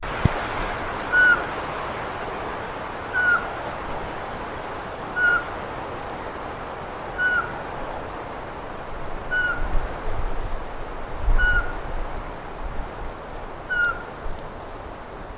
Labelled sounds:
Eurasian Pygmy Owl (Glaucidium passerinum)
- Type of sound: call
- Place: Obertoggenburg, Switzerland
- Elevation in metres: 1500
- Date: 2011-03-13 11:00